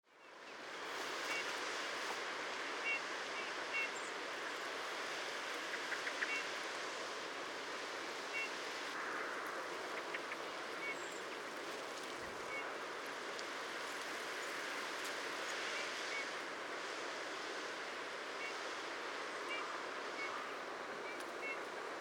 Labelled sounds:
Eurasian Bullfinch (Pyrrhula pyrrhula)
- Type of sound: call
- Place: Sandvik, Degerhamn Öland, Sweden
- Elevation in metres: 0
- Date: 2016-10-14 11:41
- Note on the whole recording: Birds of eastern origin